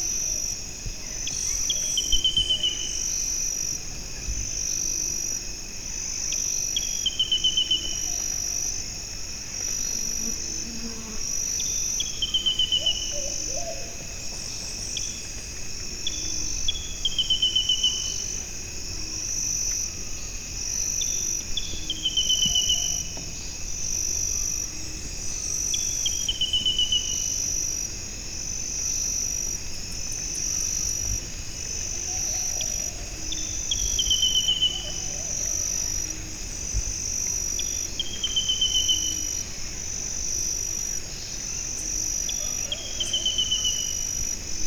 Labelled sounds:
Grey-breasted Crake (Laterallus exilis)
- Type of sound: song